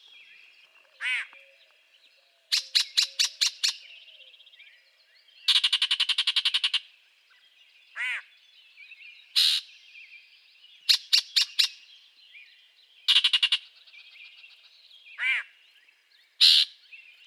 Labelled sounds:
Yellow-breasted Chat (Icteria virens)
- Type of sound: dawn song